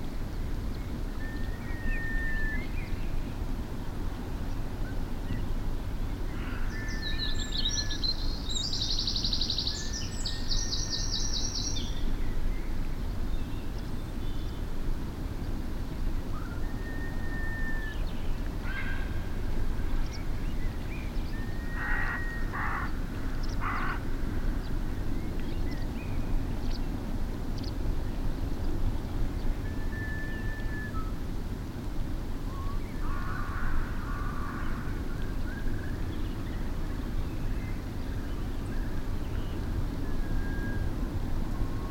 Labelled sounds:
Eurasian Curlew (Numenius arquata)